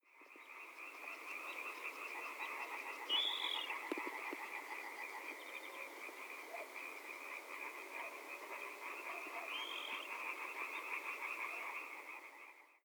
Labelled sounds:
Water Rail (Rallus aquaticus)
- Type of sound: flight call, nocturnal flight call
- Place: Gmina Wyry (near Wyry), Powiat mikołowski, Śląskie, Poland
- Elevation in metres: 260
- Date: 2020-05-27 23:55
- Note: Fields at the edge of the forest, ZOOM H1n